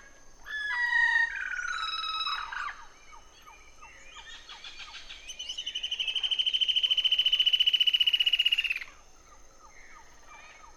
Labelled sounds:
White-browed Antbird (Myrmoborus leucophrys)
- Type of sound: song